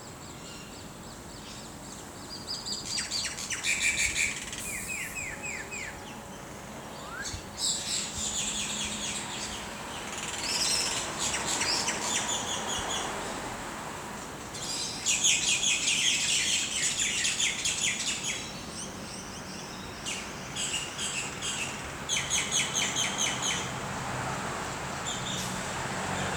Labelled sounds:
Common Myna (Acridotheres tristis)